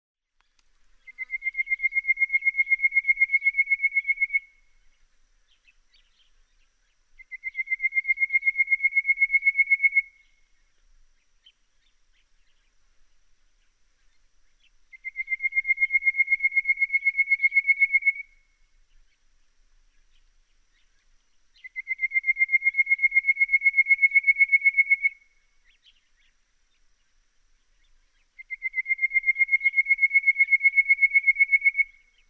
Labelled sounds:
Chestnut Quail-thrush (Cinclosoma castanotum)
- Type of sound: song
- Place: Old Calder Highway, Hattah, Victoria, Australia
- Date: 2023-10-19 16:00